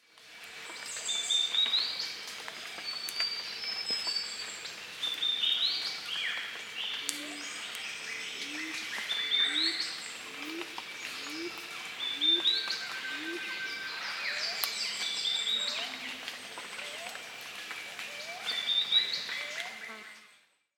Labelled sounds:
Yellow-breasted Boatbill (Machaerirhynchus flaviventer)
- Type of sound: song
- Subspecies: secundus
- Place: Yungaburra, Queensland, Australia
- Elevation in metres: 700
- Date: 2013-11-05 08:30